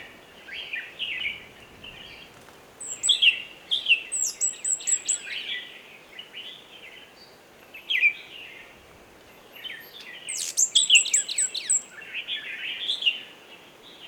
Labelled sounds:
Mauritius Fody (Foudia rubra)
- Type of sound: call
- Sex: female, male
- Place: Alexandra Falls Car Park, Black River Gorges National Park, Savanne District, Mauritius
- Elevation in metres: 650
- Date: 2017-10-04 16:00
- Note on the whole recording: The higher pitched calls are from the female